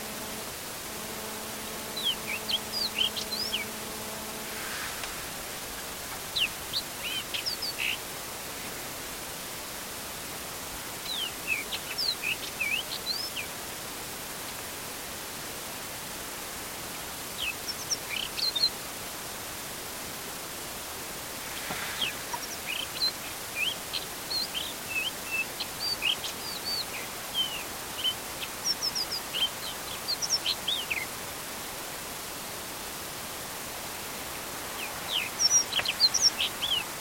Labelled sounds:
Ant-eating Chat (Myrmecocichla formicivora)
- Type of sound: song